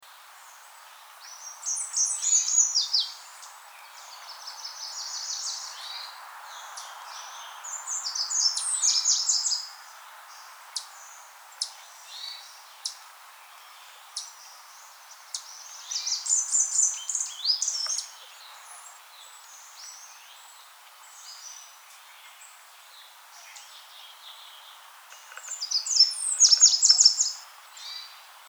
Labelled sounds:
Red Warbler (Cardellina rubra)
- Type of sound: song
- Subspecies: rubra
- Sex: male
- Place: Oaxaca:Carretera 175/Puerto Angel-Oaxaca--Km158, Mexico
- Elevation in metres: 2300
- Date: 2015-03-28 08:52